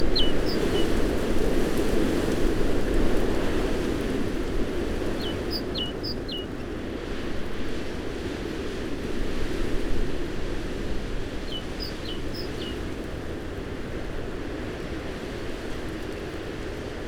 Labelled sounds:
Great Tit (Parus major)
- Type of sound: call
- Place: Ryedale District (near Helperthorpe), North Yorkshire, England, United Kingdom
- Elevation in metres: 80
- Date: 2018-03-02 06:42